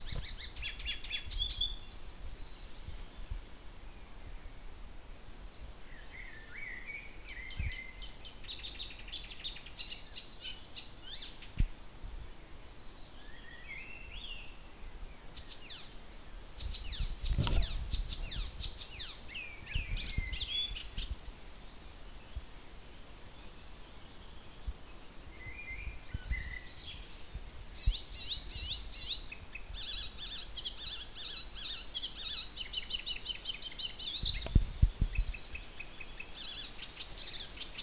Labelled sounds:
Icterine Warbler (Hippolais icterina)
- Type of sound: song
- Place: Nyköping--Brandholmen, Sweden
- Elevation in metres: 2
- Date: 2019-06-02 08:30